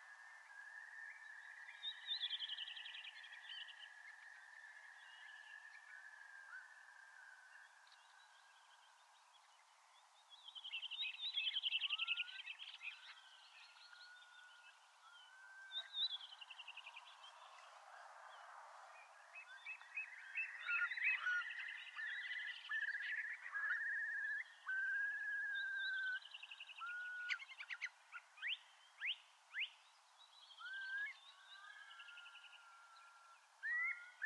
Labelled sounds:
Eurasian Curlew (Numenius arquata)